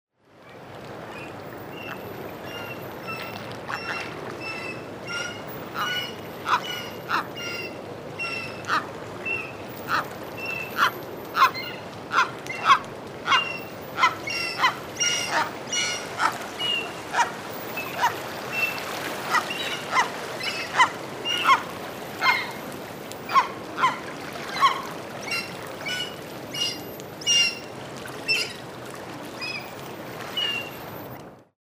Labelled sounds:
Western Gull (Larus occidentalis)
- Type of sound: call
- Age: juvenile
- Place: Imperial Beach Pier, San Diego County, California, United States
- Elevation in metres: 0
- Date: 2017-02-07 08:54
- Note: adult with first winter bird in water under pier, a pigeon just drowned and the first winter bird (high-pitched call) is eating the pigeon with the adult calling nearby, the first winter bird is calling at the adult wanting it to stay away fom its meal